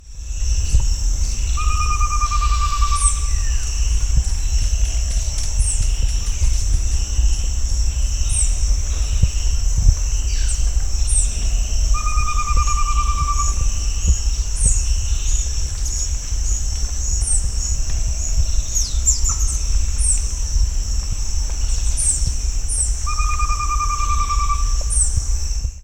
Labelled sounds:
Amazonian Pygmy Owl (Glaucidium hardyi)
- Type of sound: song
- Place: Iracema Falls, Presidente Figuereido, AM, Brazil
- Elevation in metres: 120
- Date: 2016-10-31 17:30
- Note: The bird remained unseen in the edge of the terra firme forest